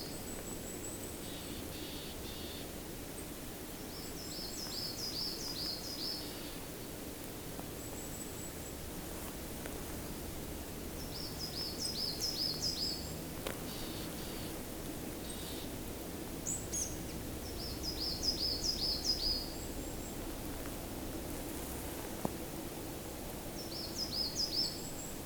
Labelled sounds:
Coal Tit (Periparus ater)
- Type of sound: song